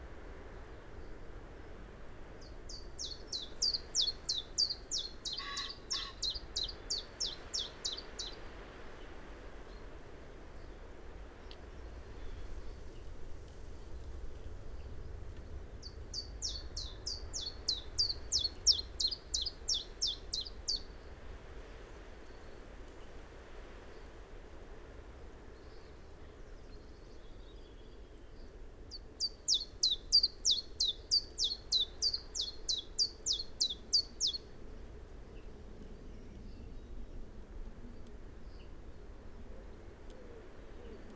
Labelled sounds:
Common Chiffchaff (Phylloscopus collybita)
- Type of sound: song
- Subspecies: collybita
- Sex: male
- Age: adult
- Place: Ryedale District (near West Lutton), North Yorkshire, England, United Kingdom
- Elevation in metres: 100
- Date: 2022-04-13 08:35